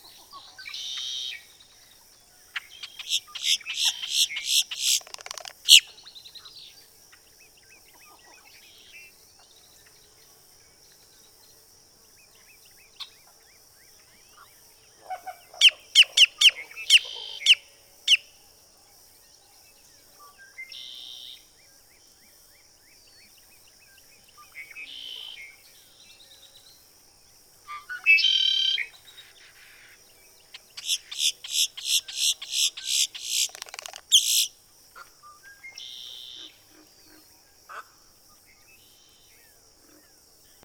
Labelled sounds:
Boat-tailed Grackle (Quiscalus major)
- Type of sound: song